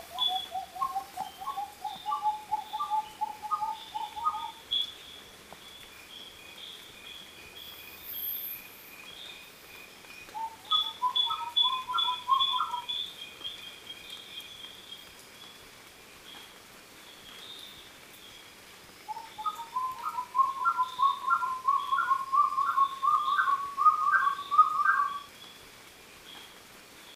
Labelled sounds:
Lyre-tailed Nightjar (Uropsalis lyra)
- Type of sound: song